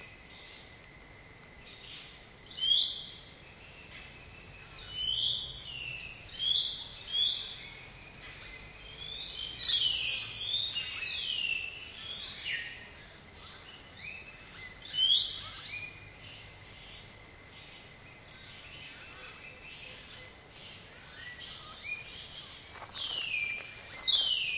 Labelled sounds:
Southern Hill Myna (Gracula indica)
- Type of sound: near its nesting hole